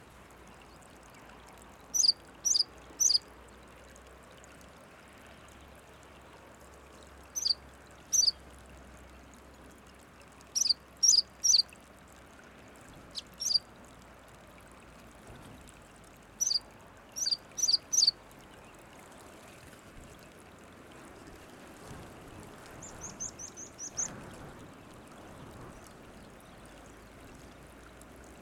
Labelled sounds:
Meadow Pipit (Anthus pratensis)
- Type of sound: call
- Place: Ireland (near Inchigeelagh), Cork, County Cork, Ireland
- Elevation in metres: 90
- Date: 2021-03-01 09:00
- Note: Calls given between bouts of song